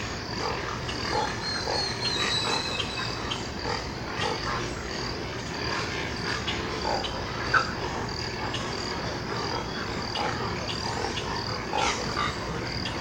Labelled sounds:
Neotropic Cormorant (Nannopterum brasilianum)
- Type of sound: song